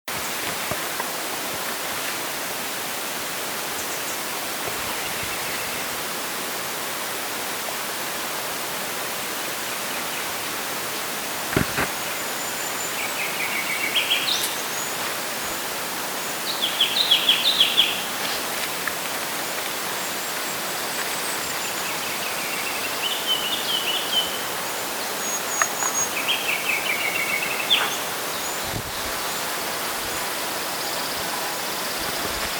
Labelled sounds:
Ruby-crowned Kinglet (Corthylio calendula)
- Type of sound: song
- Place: West Fork-Mt. Baldy Trail, Apache National Forest, Apache County, Arizona, United States
- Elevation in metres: 2900
- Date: 2016-06-25 11:00